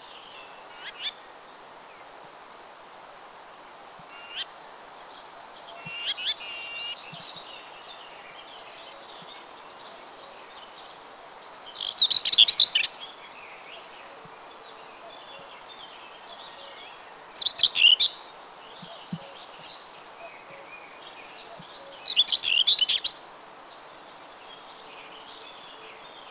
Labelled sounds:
Common Whitethroat (Sylvia communis)
- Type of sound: song